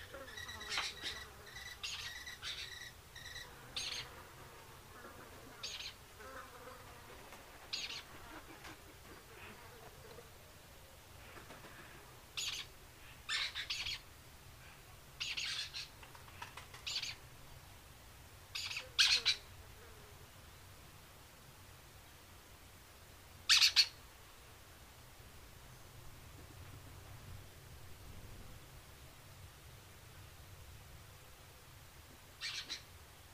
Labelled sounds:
Lesser Kestrel (Falco naumanni)